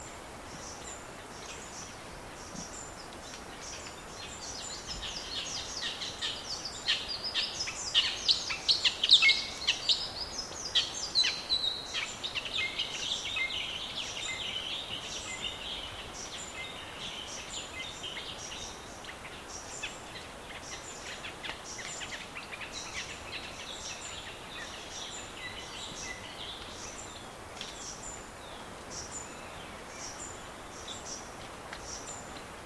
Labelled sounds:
Colombian Mountain Grackle (Macroagelaius subalaris)
- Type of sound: song
- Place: Soatá, Alto Onzaga, Santander, Colombia
- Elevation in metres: 2500
- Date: 2005-10-04 6:42
- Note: Una pareja estaba siendo llamada